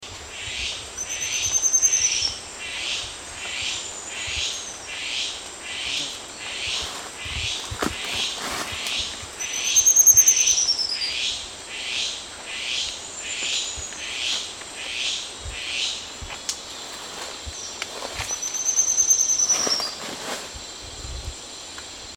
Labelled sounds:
Rio Madeira Stipplethroat (Epinecrophylla amazonica)
- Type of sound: song
- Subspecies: dentei
- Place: Machadinho D'Oeste, Rondônia, Brazil
- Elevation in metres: 110
- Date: 2018-07-24 07:00